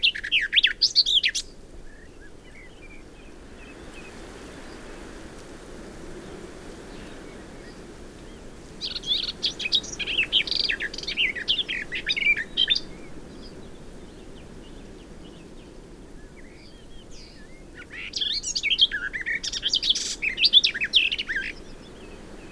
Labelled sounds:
Garden Warbler (Sylvia borin)
- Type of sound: song